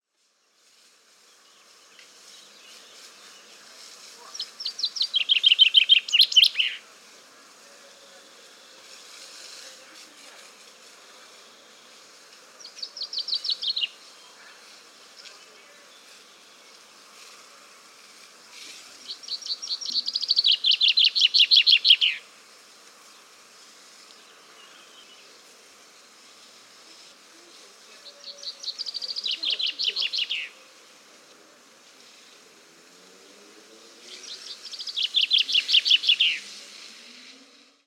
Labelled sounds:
Common Chaffinch (Fringilla coelebs)
- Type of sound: song
- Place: Arrondissement de Bastia (near Biguglia), Haute-Corse, Corse, France
- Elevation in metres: 60
- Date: 2021-06-24 09:00